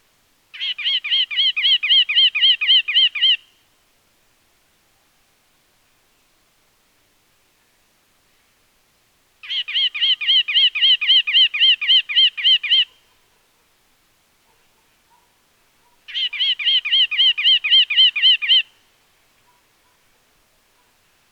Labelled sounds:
Algerian Nuthatch (Sitta ledanti)
- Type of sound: song